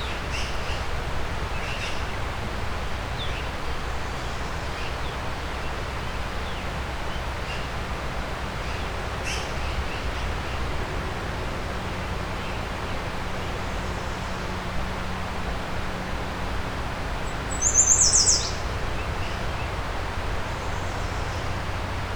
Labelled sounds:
American Yellow Warbler (Setophaga aestiva)
- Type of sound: song